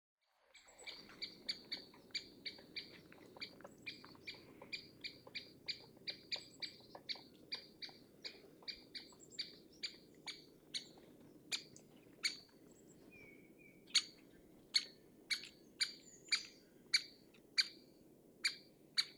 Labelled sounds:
Eurasian Three-toed Woodpecker (Picoides tridactylus)
- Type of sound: call
- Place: Stange, Hedmark, Norway
- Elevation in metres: 150
- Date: 2018-03-16 12:24